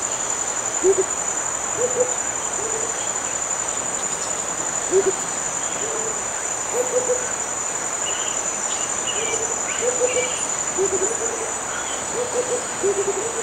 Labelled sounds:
Rufous Motmot (Baryphthengus martii)
- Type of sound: song